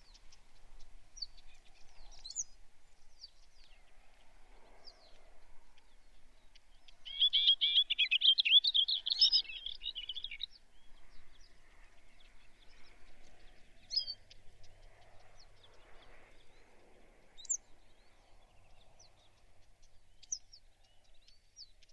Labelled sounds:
Booted Warbler (Iduna caligata)
- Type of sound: song and call